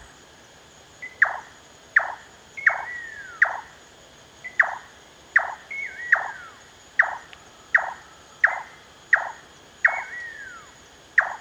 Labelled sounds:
Large-tailed Nightjar (Caprimulgus macrurus)
- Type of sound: song